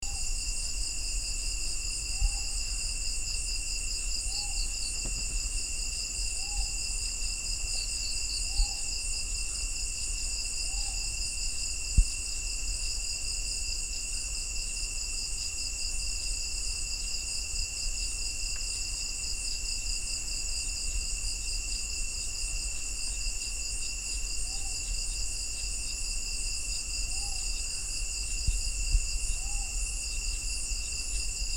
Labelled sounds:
Sultan's Cuckoo-Dove (Macropygia doreya)
- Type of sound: song
- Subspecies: atrata
- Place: Batudaka, Togian Islands, Indonesia
- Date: 2008-12-16